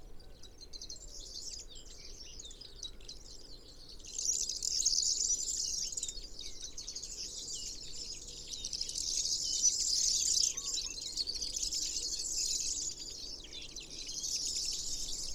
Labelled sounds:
Corn Bunting (Emberiza calandra)